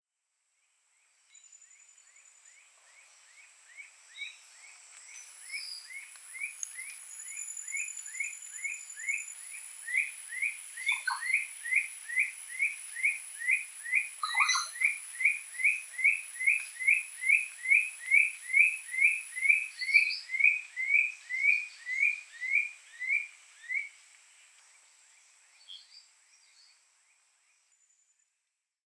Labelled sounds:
Black-breasted Puffbird (Notharchus pectoralis)
- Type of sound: song
- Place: Pipeline-road, Gamboa, Panama
- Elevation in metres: 50
- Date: 2023-12-18 07:52